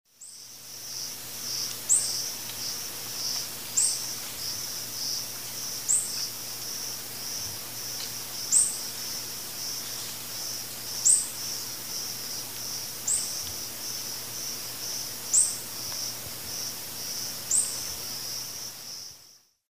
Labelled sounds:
Short-billed Honeycreeper (Cyanerpes nitidus)
- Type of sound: call
- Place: Loreto: 3 km SE of Jeberos, Peru
- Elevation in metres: 165